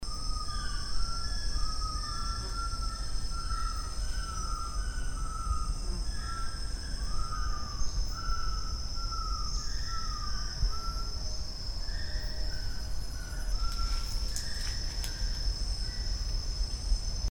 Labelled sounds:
Tawny-faced Quail (Rhynchortyx cinctus)
- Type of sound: call
- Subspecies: cinctus
- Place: Altos del Torreón, Altos de Cerro Azul, Panama
- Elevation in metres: 800
- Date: 2015-08-19 17:30
- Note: Presumed 2 birds, one (male) had been seen calling single notes and crossing trail shortly before towards another hidden bird also uttering single notes. This recording was made after they had apparently joined up and at times sounded like a duet